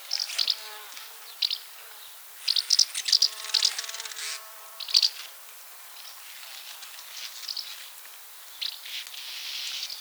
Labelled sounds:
Common House Martin (Delichon urbicum)